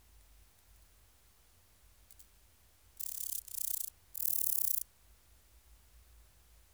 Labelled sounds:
Omocestus haemorrhoidalis
- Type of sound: calling song, rivalry song
- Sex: male
- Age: adult
- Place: Eschede, Military grounds Rheinmetall, Germany
- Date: 1993-09-01
- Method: studio recording
- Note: 2m,roep+beetje rivaliteit,op bodem v.S, geen kooi, 25°C, setting:4